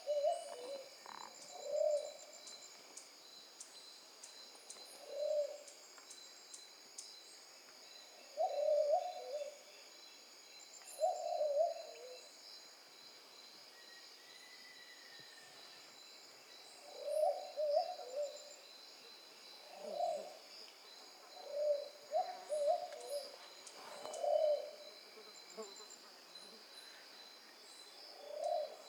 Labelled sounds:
Plumbeous Pigeon (Patagioenas plumbea)